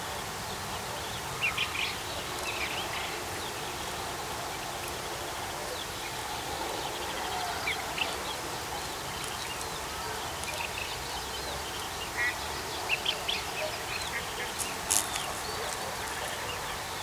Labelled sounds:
Japanese Quail (Coturnix japonica)
- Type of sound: flight call, nocturnal flight call
- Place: Kabansky District, Buryatiya Republits, Russian Federation
- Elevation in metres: 460
- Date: 2019-06-22 05:00